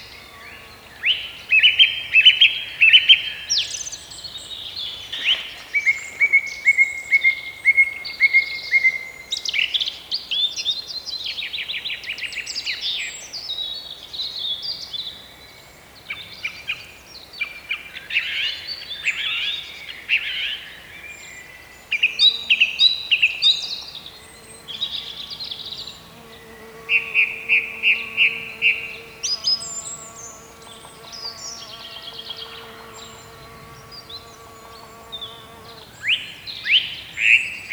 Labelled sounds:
Song Thrush (Turdus philomelos)
- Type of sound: song